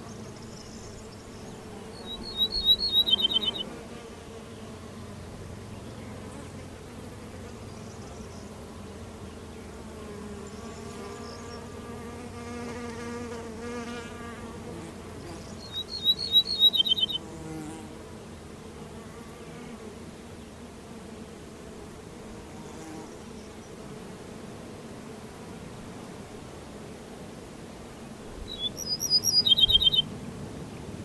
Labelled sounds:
Ortolan Bunting (Emberiza hortulana)
- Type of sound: song